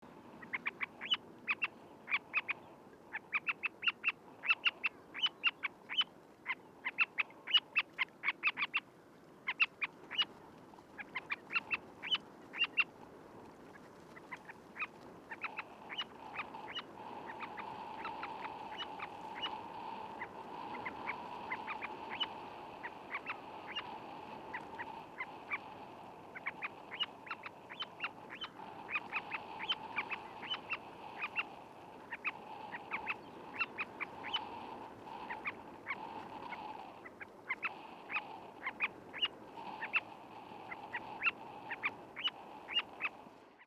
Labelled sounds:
Semipalmated Plover (Charadrius semipalmatus)
- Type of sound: alarm call
- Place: Barrow, North Slope Borough, Alaska, United States
- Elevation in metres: 0
- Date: 2017-06-11 17:24